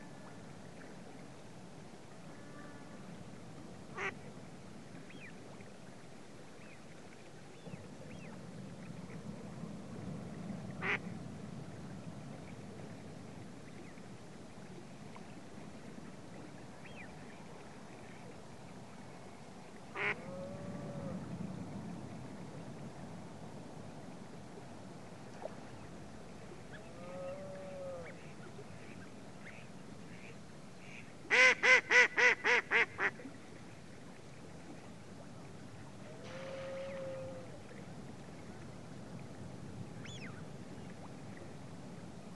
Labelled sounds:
Mallard (Anas platyrhynchos)
- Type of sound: flight call